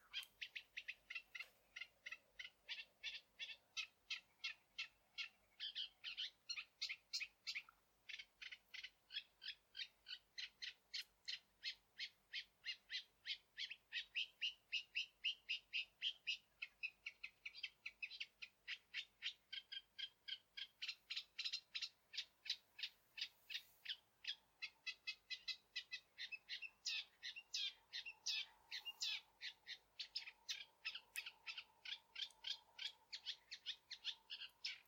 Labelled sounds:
Eurasian Reed Warbler (Acrocephalus scirpaceus)
- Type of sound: song